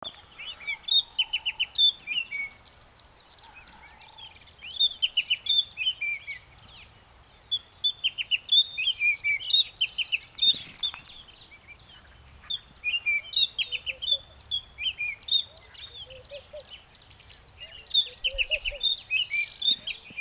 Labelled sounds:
Chestnut-vented Warbler (Curruca subcoerulea)
- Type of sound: call
- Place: Floradale, Bultfontein rd, Free State, South Africa
- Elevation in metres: 1300
- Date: 2019-10-12 09:00